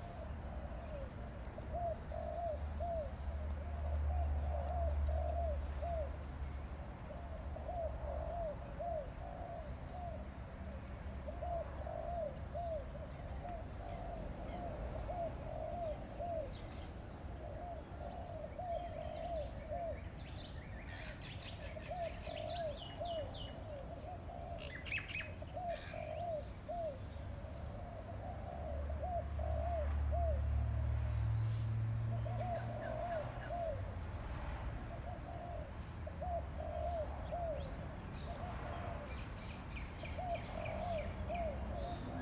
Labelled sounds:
Spotted Dove (Spilopelia chinensis)
- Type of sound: dawn song